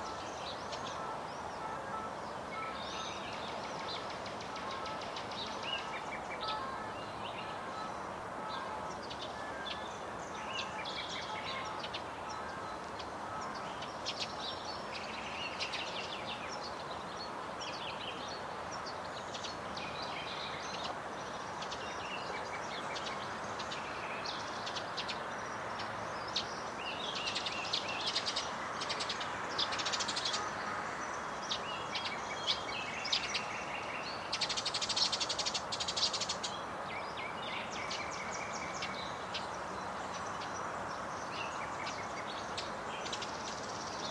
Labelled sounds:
Eurasian Tree Sparrow (Passer montanus)